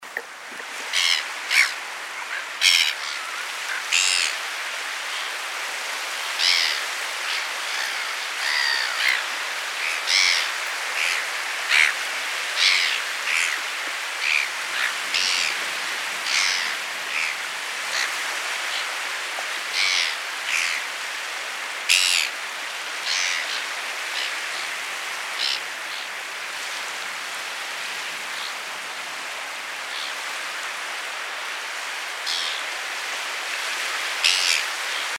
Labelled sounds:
Black-billed Gull (Chroicocephalus bulleri)
- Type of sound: call
- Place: Wanaka, Queenstown Lakes District, Otago, New Zealand
- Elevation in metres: 280
- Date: 2015-11-17 10:00
- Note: Natural short and long calls from a adults resting on small gravel bar along the shore of the lake. Wave and wind noise